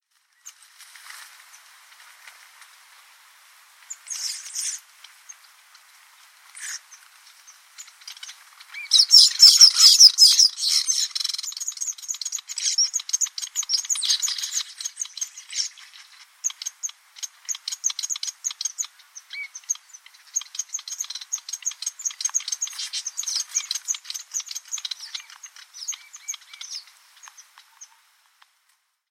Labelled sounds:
Eastern Golden Weaver (Ploceus subaureus)
- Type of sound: call, song
- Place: Near Port Alfred, Eastern Cape, South Africa
- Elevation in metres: 90
- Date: 2018-10-10 17:26
- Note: Males busy flying in and out and displaying at a nesting colony in a reedbed at the edge of a dam